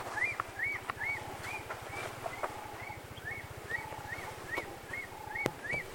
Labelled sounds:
African Hawk-Eagle (Aquila spilogaster)
- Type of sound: call
- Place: Manyoni, Singida, Tanzania
- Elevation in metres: 1400
- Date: 2014-07-30 14:50